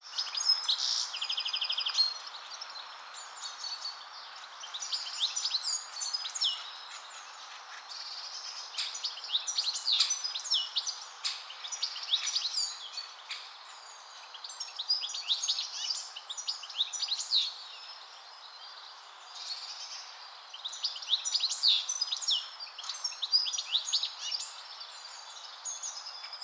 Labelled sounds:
European Goldfinch (Carduelis carduelis)
- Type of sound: song
- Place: Frankfurt am Main, Darmstadt, Hessen, Germany
- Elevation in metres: 120
- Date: 2020-04-05 09:00